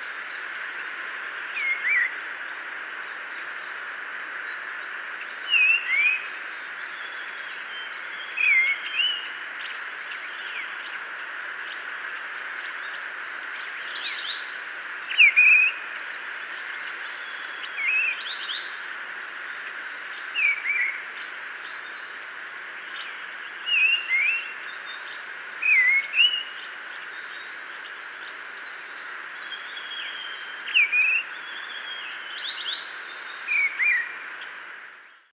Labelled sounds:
Mistle Thrush (Turdus viscivorus)